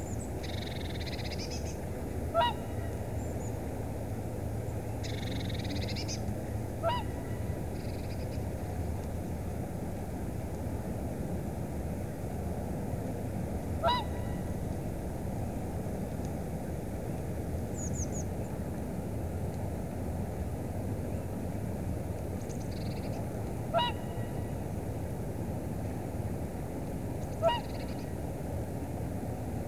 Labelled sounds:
Whooper Swan (Cygnus cygnus)
- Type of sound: call